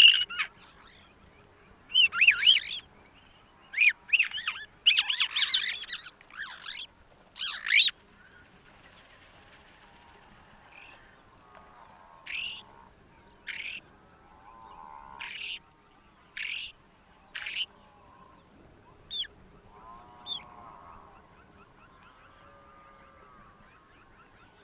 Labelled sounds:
Isabelline Wheatear (Oenanthe isabellina)
- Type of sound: song